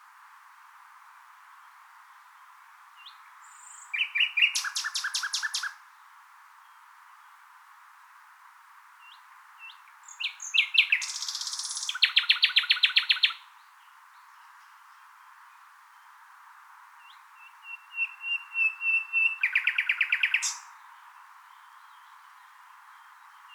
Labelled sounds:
Common Nightingale (Luscinia megarhynchos)
- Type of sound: song